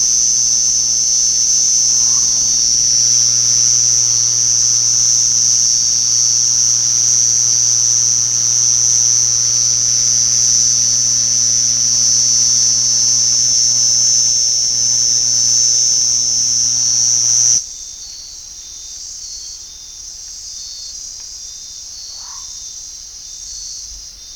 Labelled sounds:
Blackish Nightjar (Nyctipolus nigrescens)